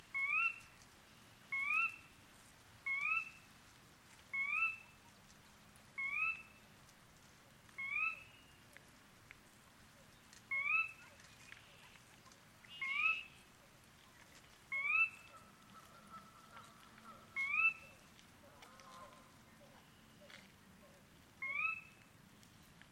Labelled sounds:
Sora (Porzana carolina)
- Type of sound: per-weep
- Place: Saint-Louis-de-Gonzague, Beauharnois-Salaberry Regional County Municipality, Quebec, Canada
- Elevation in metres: 40
- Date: 2014-04-20 16:47